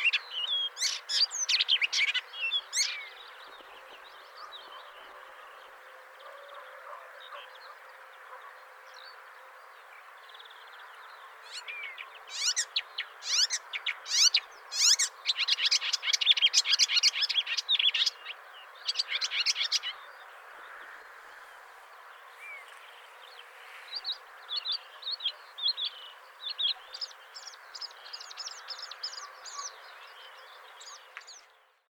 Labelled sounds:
Icterine Warbler (Hippolais icterina)
- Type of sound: song